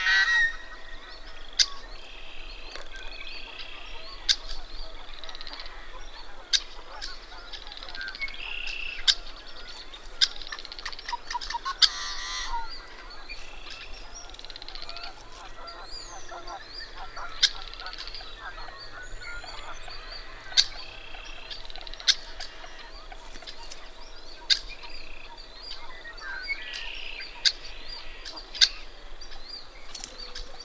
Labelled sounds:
Red-winged Blackbird (Agelaius phoeniceus)